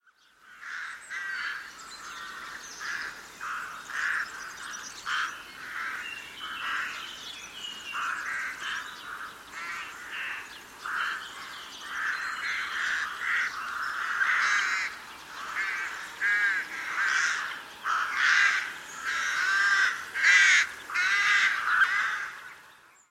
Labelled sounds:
Rook (Corvus frugilegus)
- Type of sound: call
- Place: Tullins (Isere), France
- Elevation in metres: 185
- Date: 2001-06-24 11:00